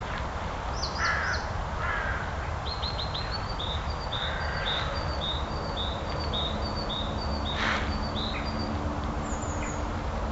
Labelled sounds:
Great Tit (Parus major)
- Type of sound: Autumn song
- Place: Cheboksary, Russian Federation
- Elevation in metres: 140
- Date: 2012-10-03